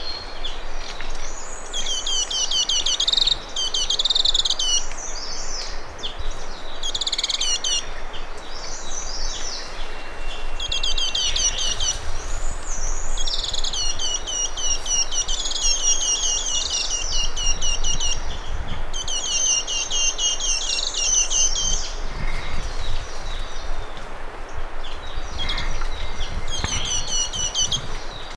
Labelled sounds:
Spectacled Parrotbill (Sinosuthora conspicillata)